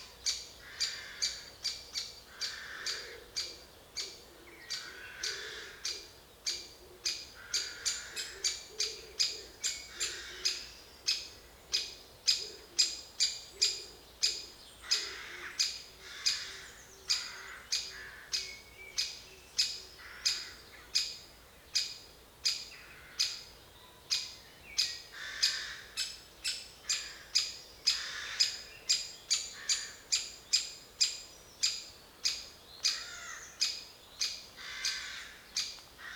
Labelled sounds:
Great Spotted Woodpecker (Dendrocopos major)